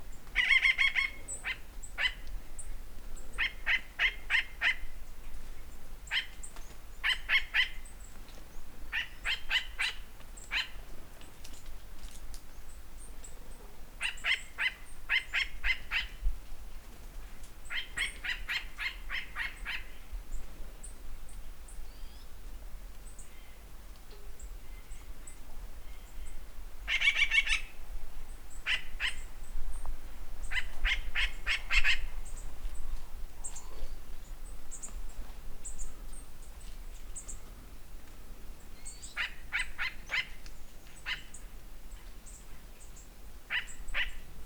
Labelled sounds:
Northern Mountain Cacique (Cacicus leucoramphus)
- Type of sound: call
- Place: Cundinamarca, Guasca, Reserva Forestal Río Blanco, Finca Carpatos, Palacio, Colombia
- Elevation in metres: 3000
- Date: 2016-01-10 06:00